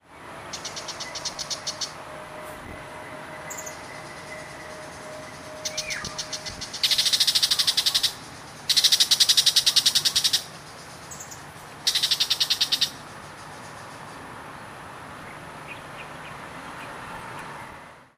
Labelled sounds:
Brown Shrike (Lanius cristatus)
- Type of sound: call
- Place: Tuas South, Singapore
- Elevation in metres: -20
- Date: 2018-11-11 09:30